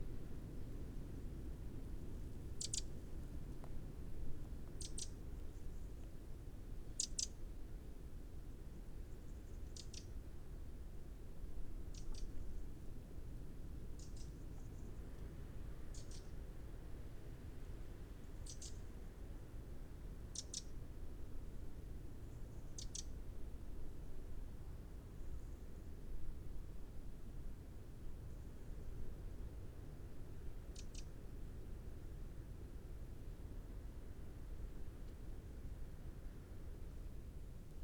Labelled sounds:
Eurasian Wren (Troglodytes troglodytes)
- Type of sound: call
- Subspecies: troglodytes
- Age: adult
- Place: Ryedale District, (near West Heslerton), North Yorkshire, England, United Kingdom
- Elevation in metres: 170
- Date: 2020-11-17 07:15